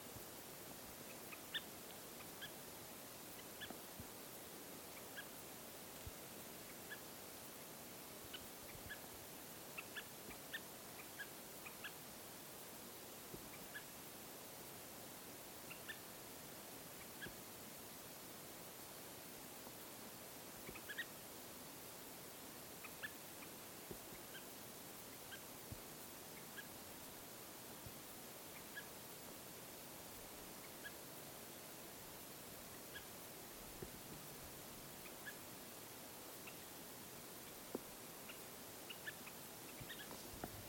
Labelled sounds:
Shear-tailed Grey Tyrant (Muscipipra vetula)
- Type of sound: call